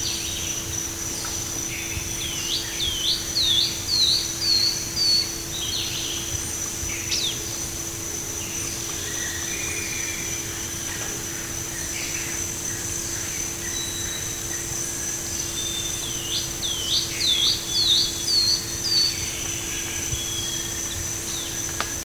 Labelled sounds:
Long-winged Antwren (Myrmotherula longipennis)
- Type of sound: song